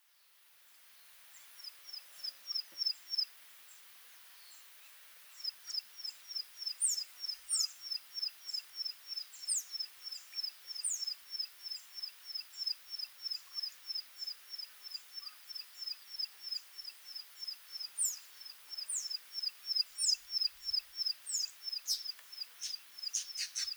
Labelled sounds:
River Prinia (Prinia fluviatilis)
- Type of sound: song
- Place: Les Trois Marigots, Saint-Louis, Senegal
- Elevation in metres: 0
- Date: 2018-10-03 16:00